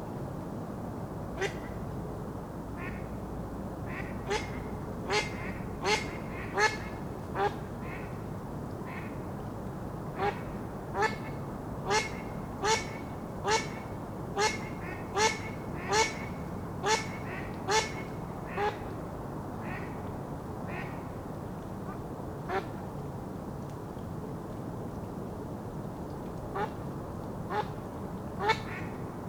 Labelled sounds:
Mallard (Anas platyrhynchos)
- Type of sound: autumn call